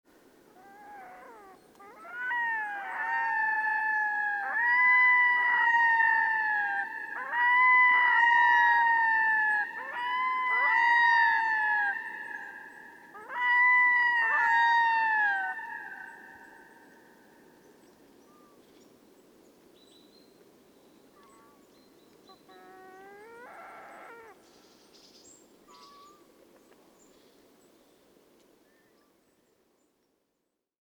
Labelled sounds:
Red-throated Loon (Gavia stellata)
- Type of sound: begging call, call
- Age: juvenile
- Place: Tivedens National Park, Västergötland, Sweden
- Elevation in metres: 170
- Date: 2014-07-20 06:06